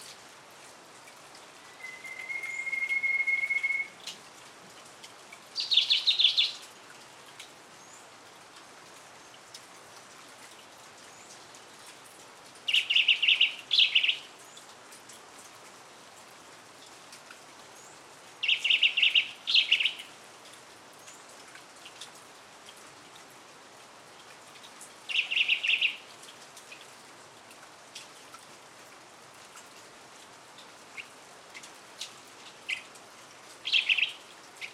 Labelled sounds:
Slaty Robin (Peneothello cyanus)
- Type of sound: song